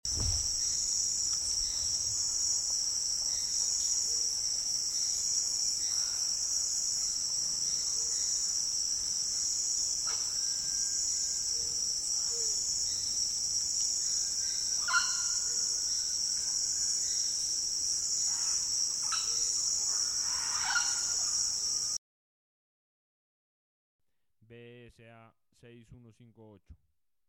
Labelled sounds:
Spangled Cotinga (Cotinga cayana)